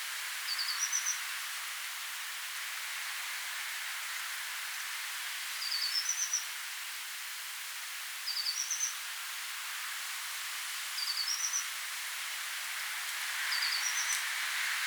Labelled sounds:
Eurasian Blue Tit (Cyanistes caeruleus)
- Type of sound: song